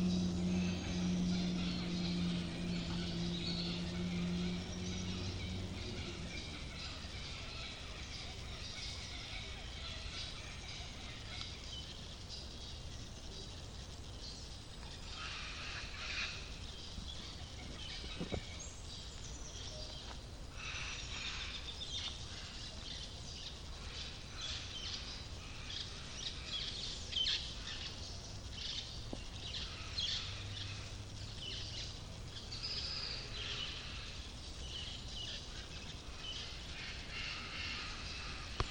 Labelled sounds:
Chestnut-fronted Macaw (Ara severus)